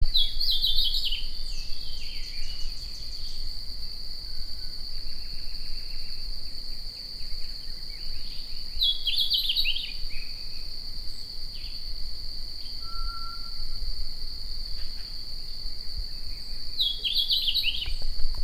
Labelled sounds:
Blue Bunting (Cyanocompsa parellina)
- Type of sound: song
- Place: Cañon del Sumidero, Chiapas, Mexico
- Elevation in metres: 1200
- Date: 2013-05-25 9:00